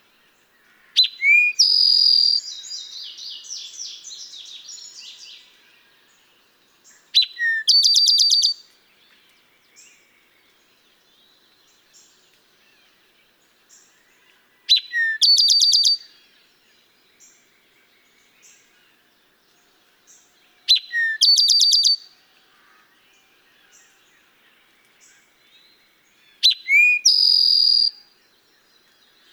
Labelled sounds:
Eastern Towhee (Pipilo erythrophthalmus)
- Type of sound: dawn song